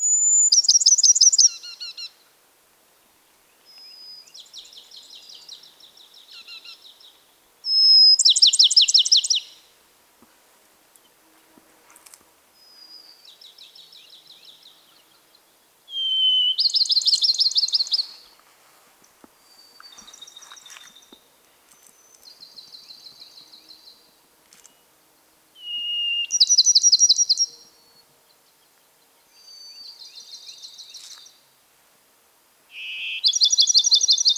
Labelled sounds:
Bachman's Sparrow (Peucaea aestivalis)
- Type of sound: song